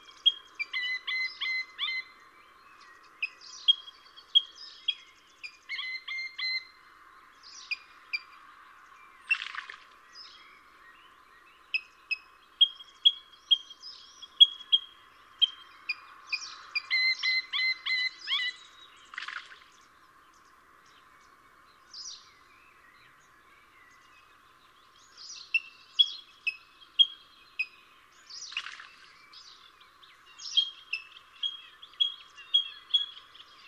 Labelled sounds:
Little Grebe (Tachybaptus ruficollis)
- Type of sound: alarm call